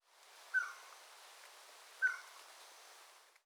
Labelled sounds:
Ruddy Kingfisher (Halcyon coromanda)
- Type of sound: call
- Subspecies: mizorhina
- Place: South Andaman (near Hobdipur RV), Andaman and Nicobar Islands, India
- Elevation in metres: 0
- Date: 2022-12-13 15:30